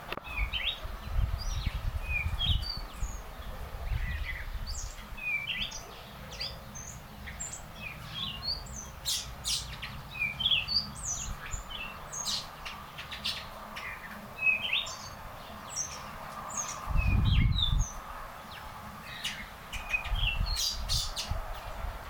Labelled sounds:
Cape Robin-Chat (Cossypha caffra)
- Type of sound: call
- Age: adult
- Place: Fleurdal, Bloemfontein, Free State, South Africa
- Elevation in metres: 1400
- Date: 2020-04-11 16:00